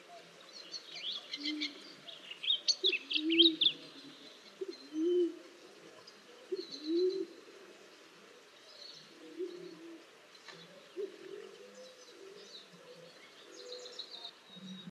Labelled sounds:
Band-tailed Pigeon (Patagioenas fasciata)